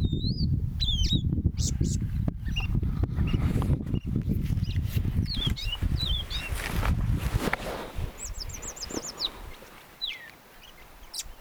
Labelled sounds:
Kalahari Scrub Robin (Cercotrichas paena)